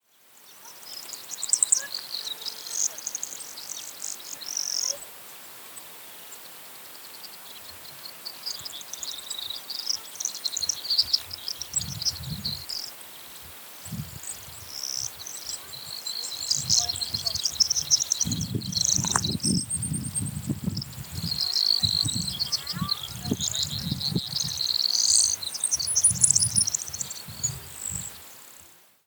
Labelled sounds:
Brewer's Sparrow (Spizella breweri)
- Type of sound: call, song
- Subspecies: breweri
- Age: adult
- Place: Atlatl Rock, Valley of Fire State Park, Overton, Nevada, United States
- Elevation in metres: 750
- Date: 2024-04-02 08:46
- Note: Natural vocalizations of several Brewer's Sparrows in dry mesquite desert habitat. Recording edited with Audacity: high-pass filter and volume amplification